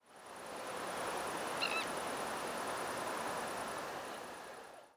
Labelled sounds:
Sandwich Tern (Thalasseus sandvicensis)
- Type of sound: nocturnal flight call
- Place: Tarnos, Landes, Nouvelle-Aquitaine, France
- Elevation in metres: 40
- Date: 2021-08-10 23:50